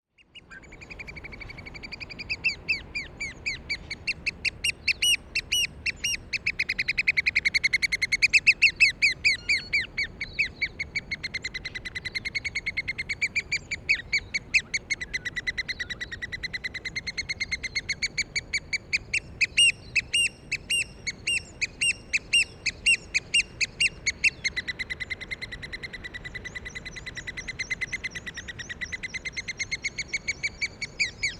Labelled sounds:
Pied Oystercatcher (Haematopus longirostris)
- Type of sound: call
- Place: Ansons Bay, Break O'Day Council, Tasmania, Australia
- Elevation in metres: 10
- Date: 2020-11-21 17:00